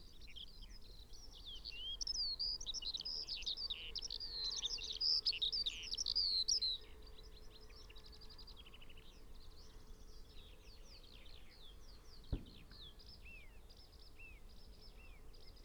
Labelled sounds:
Eurasian Skylark (Alauda arvensis)
- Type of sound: song
- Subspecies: arvensis
- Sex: male
- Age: adult
- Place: Ryedale District (near West Lutton), North Yorkshire, England, United Kingdom
- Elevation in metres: 120
- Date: 2023-07-06 06:53